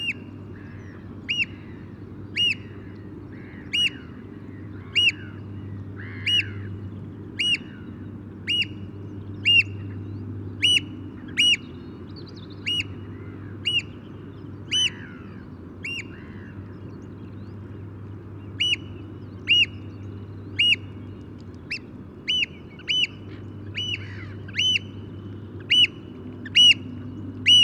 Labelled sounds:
Eurasian Oystercatcher (Haematopus ostralegus)
- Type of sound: flight call
- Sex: male
- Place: Fareham District (near Warsash), Hampshire, England, United Kingdom
- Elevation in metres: 0
- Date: 2014-03-31 08:54
- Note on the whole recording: Oystercatcher flight calls ... high pass filter used ... parabolic ... background noise